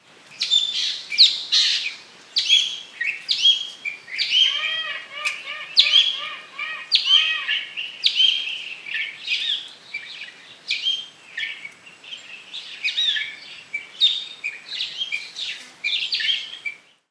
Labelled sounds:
White-bellied Drongo (Dicrurus caerulescens)
- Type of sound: song
- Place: Bardia National Park, Bheri, Mid-Western Region, Nepal
- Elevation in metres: 180
- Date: 2012-12-04 14:30